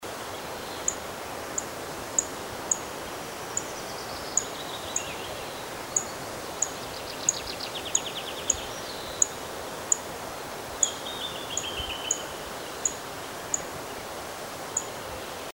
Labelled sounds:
Rustic Bunting (Emberiza rustica)
- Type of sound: alarm call
- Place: Hailuoto, Finland
- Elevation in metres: 2
- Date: 1982-07-01
- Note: Ref. tape B 13-20